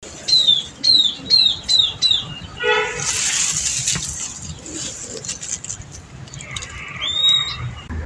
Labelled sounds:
Southern Beardless Tyrannulet (Camptostoma obsoletum)
- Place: Los Esteros (near Manta), Manta, Manabí, Ecuador
- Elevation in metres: 20
- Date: 2022-08-27 06:53